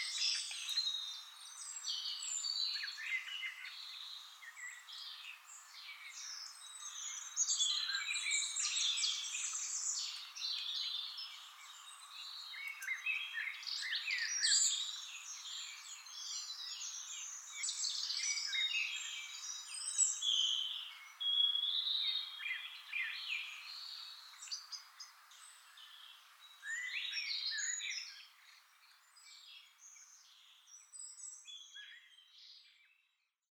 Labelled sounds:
European Robin (Erithacus rubecula)